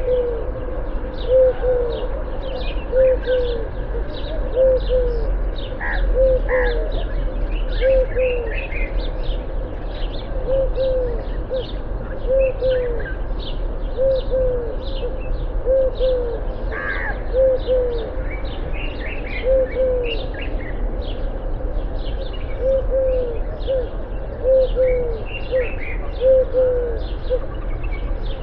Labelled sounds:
Eurasian Collared Dove (Streptopelia decaocto)
- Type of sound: song